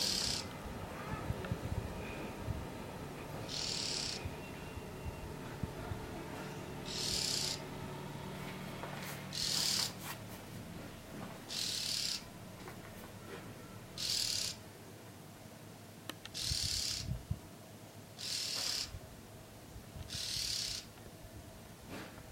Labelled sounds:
Red-billed Oxpecker (Buphagus erythrorynchus)
- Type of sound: call
- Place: Cradock, Stormberg District, Eastern Cape, South Africa
- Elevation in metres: 1200
- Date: 2014-08-24 11:00
- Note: Bird seen calling from a tree